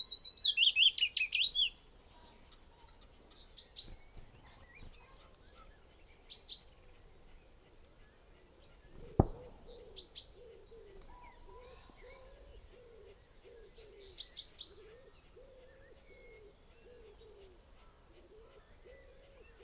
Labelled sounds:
Willow Warbler (Phylloscopus trochilus)
- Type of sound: song